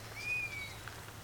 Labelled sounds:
Dusky-capped Flycatcher (Myiarchus tuberculifer)
- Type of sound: song
- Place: Huachuca Canyon - bridge at 0.2 miles, Cochise County, AZ, United States
- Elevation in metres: 1600
- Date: 2015-09-05 07:20